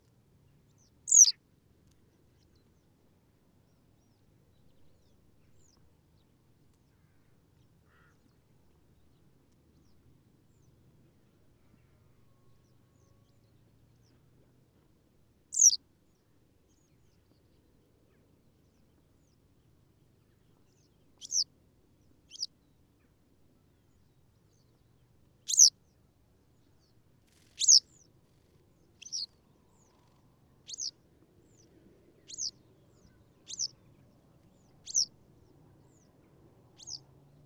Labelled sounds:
Western Yellow Wagtail (Motacilla flava)
- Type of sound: call
- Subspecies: feldegg
- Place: Kommunizm/Aitbuzum, Kazakhstan
- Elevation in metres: 265
- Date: 2011-04-06 10:28